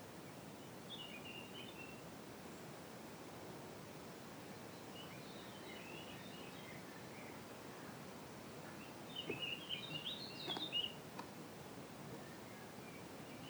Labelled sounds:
Eurasian Blackcap (Sylvia atricapilla)